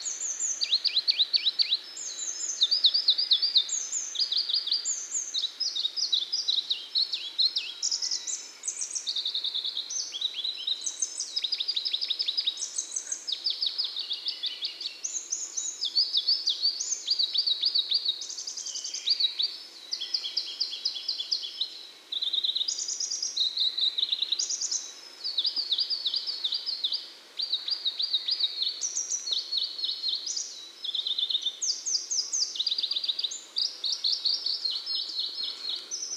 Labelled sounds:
Pallas's Leaf Warbler (Phylloscopus proregulus)